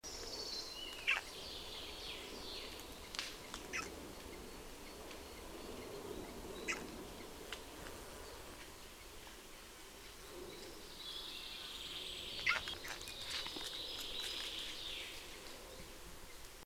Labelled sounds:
Black Stork (Ciconia nigra)
- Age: juvenile
- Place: Gmina Leoncin (near Leoncin), nowodworski, mazowieckie, Poland
- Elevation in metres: 70
- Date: 2014-04-17 11:00